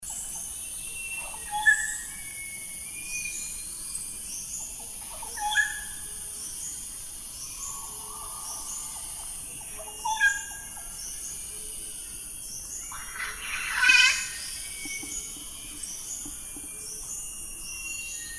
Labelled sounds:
Malayan Black Magpie (Platysmurus leucopterus)
- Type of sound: call, song
- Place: Taman Negara, Pahang, Malaysia
- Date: 2010-06-12 08:40